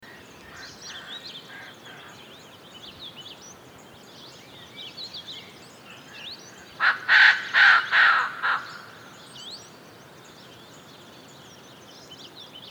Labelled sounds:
Koklass Pheasant (Pucrasia macrolopha)
- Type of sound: song
- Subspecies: meyeri
- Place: Wolong-Balangshan Rd, tunnel area, Sichuan, China
- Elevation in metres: 3000
- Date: 2013-05-28 06:00